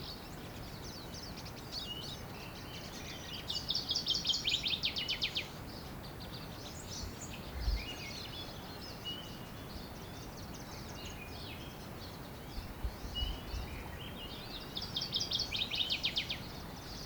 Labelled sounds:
Northern Waterthrush (Parkesia noveboracensis)
- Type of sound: song